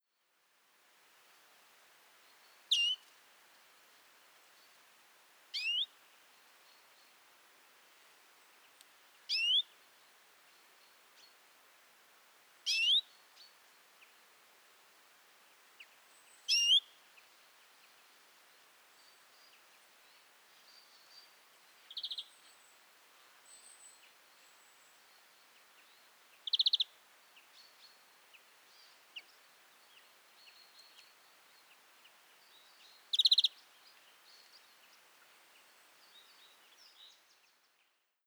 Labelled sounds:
European Greenfinch (Chloris chloris)
- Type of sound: call, djyyit-call, trill
- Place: Sääre, Saaremaa Parish, Saare County, Estonia
- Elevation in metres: 0
- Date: 2021-10-12 08:00